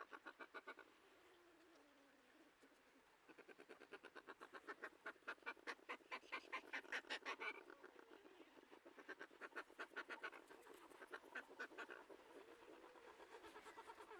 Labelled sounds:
Antarctic Petrel (Thalassoica antarctica)